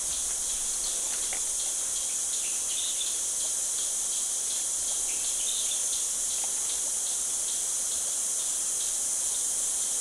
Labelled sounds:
Long-billed Bernieria (Bernieria madagascariensis)
- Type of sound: song